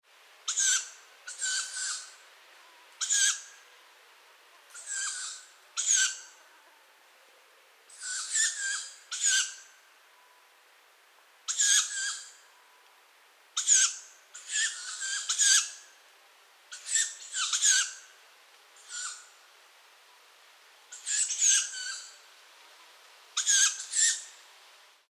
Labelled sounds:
Tawny Owl (Strix aluco)
- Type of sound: begging call
- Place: Gmina Trzcianne (near Budy), moniecki, podlaskie, Poland
- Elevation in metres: 110
- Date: 2019-05-17 22:00